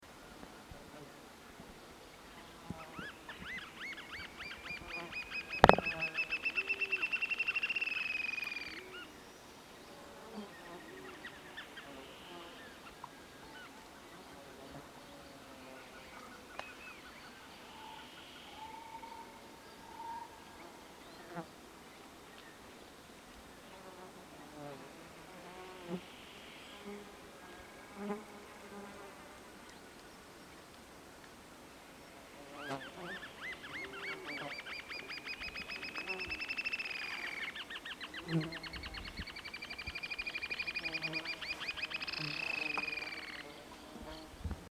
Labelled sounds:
Green-tailed Jacamar (Galbula galbula)
- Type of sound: song
- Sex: female, male
- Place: Caracaraí, Roraima, Brazil
- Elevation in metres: 50
- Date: 2018-11-08 07:00